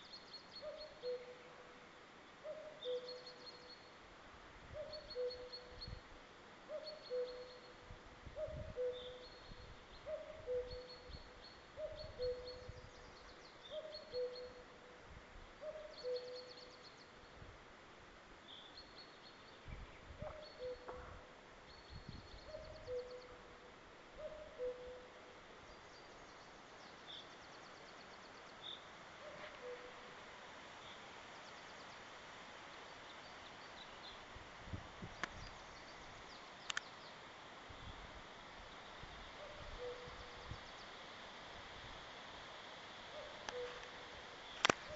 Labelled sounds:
Marsh Tit (Poecile palustris)
- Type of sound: song